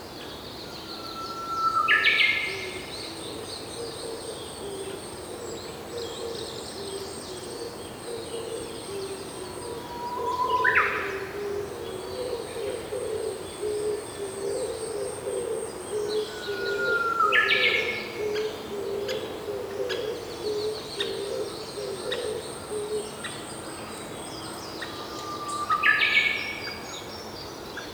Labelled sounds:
Oriental Turtle Dove (Streptopelia orientalis)